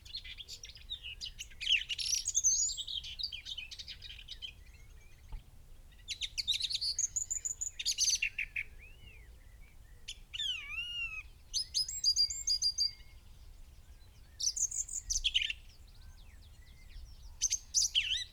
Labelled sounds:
Song Thrush (Turdus philomelos)
- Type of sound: song